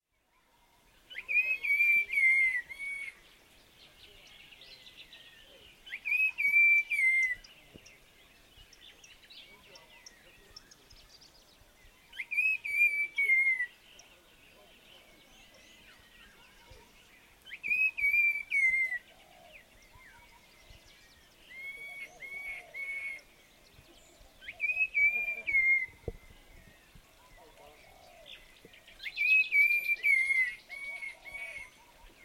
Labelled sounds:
Spectacled Barwing (Actinodura ramsayi)
- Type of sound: call, song
- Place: track to Yay Ayekan reservoir, near Kalaw, Myanmar
- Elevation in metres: 1400
- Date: 2016-04-05 06:30
- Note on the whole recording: Two birds; closer singing from roadside scrub; one giving loud whistles and other, slightly more distant giving rougher, more wailing notes